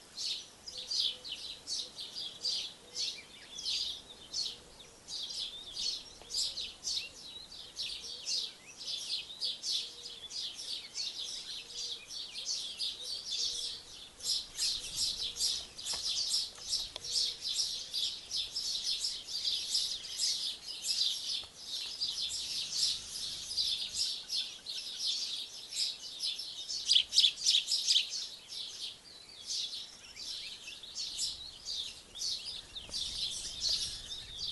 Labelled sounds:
House Sparrow (Passer domesticus)